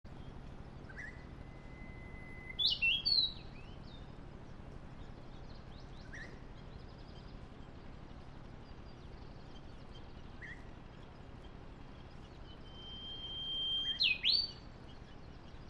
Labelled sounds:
Brown-flanked Bush Warbler (Horornis fortipes)
- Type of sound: song
- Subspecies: davidianus
- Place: Aba Zangzuqiangzuzizhizhou, Sichuan Sheng, China
- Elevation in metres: 1800
- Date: 2016-05-28 17:00